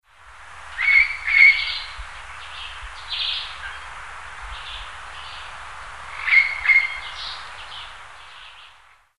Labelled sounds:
Red-tailed Amazon (Amazona brasiliensis)
- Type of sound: call
- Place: Isla do Mel, Brazil
- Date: 1993-12-27